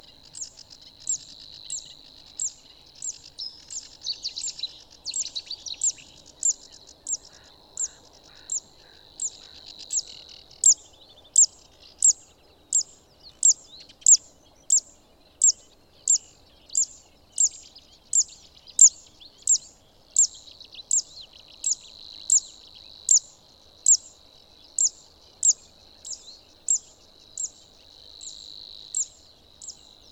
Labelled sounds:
Zitting Cisticola (Cisticola juncidis)
- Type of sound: song
- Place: Saint-Vigor-d'Ymonville, Seine-Maritime, Normandie, France
- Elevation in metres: 0
- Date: 2019-05-01 10:00